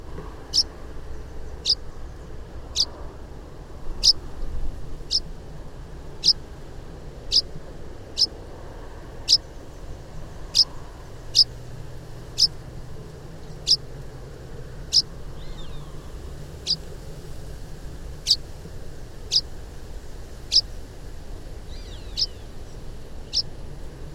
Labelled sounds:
Mangrove Swallow (Tachycineta albilinea)
- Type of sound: call
- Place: Minatitlan, refineria de SAnta Alejandrina, Veracruz, Mexico
- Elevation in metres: 40
- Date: 2016-05-02 17:30
- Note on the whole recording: wildtronics, adult close to the nest